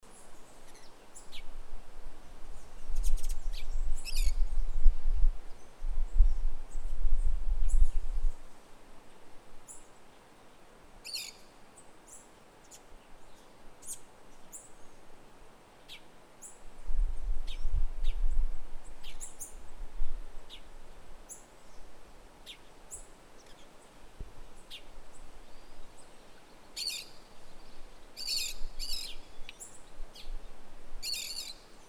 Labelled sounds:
Maroon-tailed Parakeet (Pyrrhura melanura)
- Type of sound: call
- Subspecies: pacifica
- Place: Pichincha: Mashpi Shungo Reserve 500 m NNW Mashpi Artisanal Chocolate Farm, Ecuador
- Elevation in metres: 560
- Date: 2016-09-25 11:30
- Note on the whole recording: Group of four birds perched in a Ochroma tree at a cacao plantation around midday. Recorded with Zoom H4N, no external microphone. Original wav format